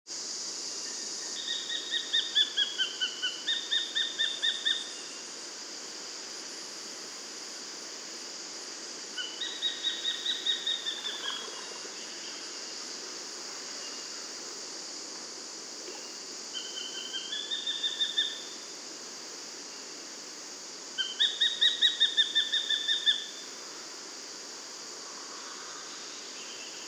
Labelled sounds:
Grey Goshawk (Accipiter novaehollandiae)
- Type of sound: Call
- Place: Mt Coot-Tha NP, Brisbane, Australia
- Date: 2011-12-30 13:48